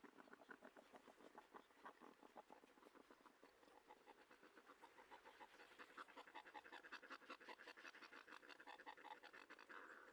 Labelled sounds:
Antarctic Petrel (Thalassoica antarctica)